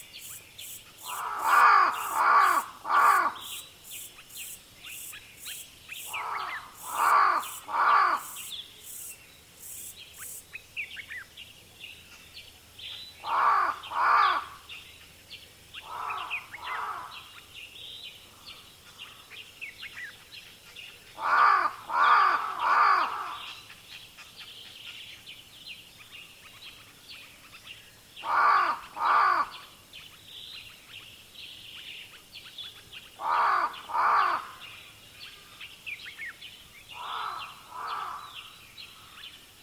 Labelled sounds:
Cape Crow (Corvus capensis)
- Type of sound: call